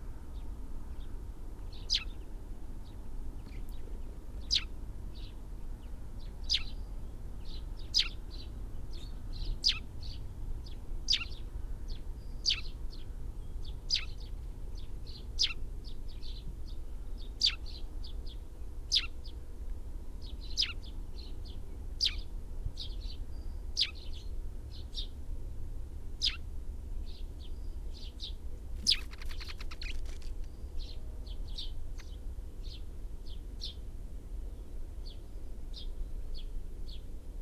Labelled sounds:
Eurasian Tree Sparrow (Passer montanus)
- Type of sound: call